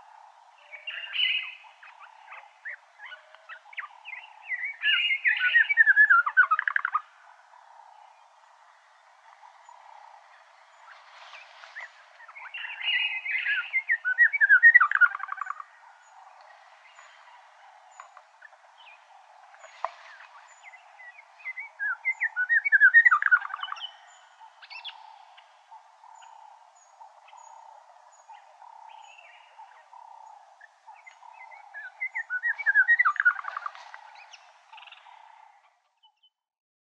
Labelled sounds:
Rockrunner (Achaetops pycnopygius)
- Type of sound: song